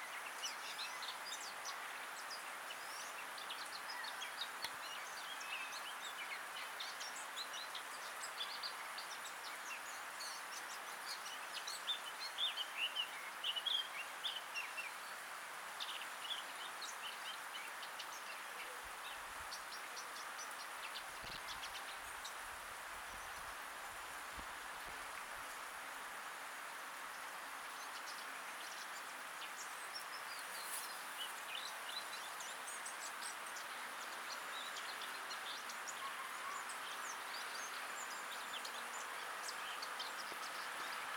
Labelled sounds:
Eurasian Blackcap (Sylvia atricapilla)